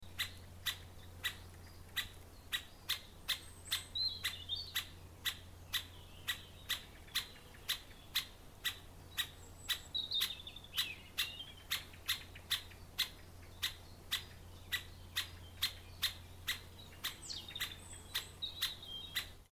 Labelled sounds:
Eurasian Three-toed Woodpecker (Picoides tridactylus)
- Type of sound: alarm call
- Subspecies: alpinus
- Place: Haut-Jura, Ain, France
- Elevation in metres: 1450
- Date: 2010-06-27 09:00
- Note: Female calling near nest. Photo of male feeding young here: